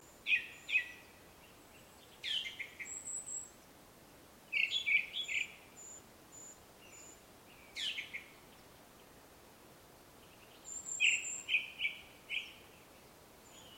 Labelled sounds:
Ring Ouzel (Turdus torquatus)
- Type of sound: song
- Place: Slovakia Skalisko, Slovakia
- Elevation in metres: 1170
- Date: 2012-04-11 4:30